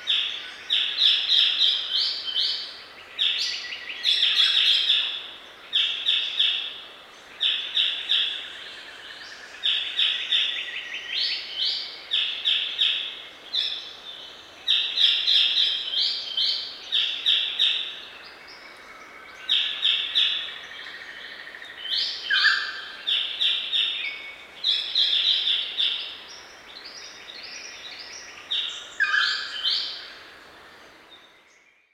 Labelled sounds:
Australian Logrunner (Orthonyx temminckii)
- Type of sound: call